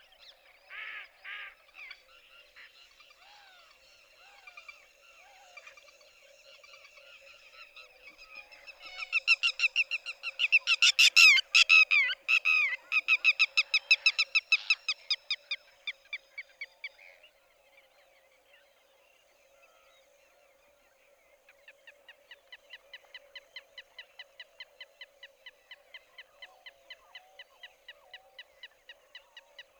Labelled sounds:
Red-wattled Lapwing (Vanellus indicus)
- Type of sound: call